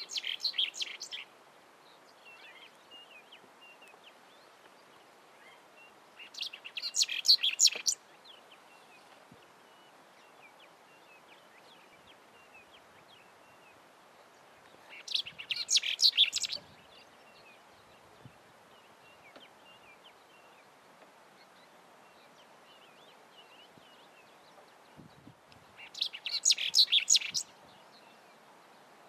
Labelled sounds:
Lark-like Bunting (Emberiza impetuani)
- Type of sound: song